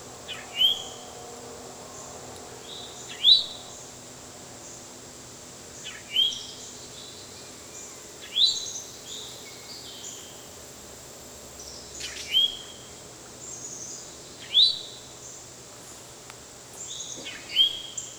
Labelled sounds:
Eastern Towhee (Pipilo erythrophthalmus)
- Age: adult
- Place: Pittsburgh, Allegheny County, Pennsylvania, United States
- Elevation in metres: 340
- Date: 2011-08-08 13:30
- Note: No modification. Beechwood Farms Nature Reserve, but no exact coordinates within that. Same bird as on XC880410 and XC880412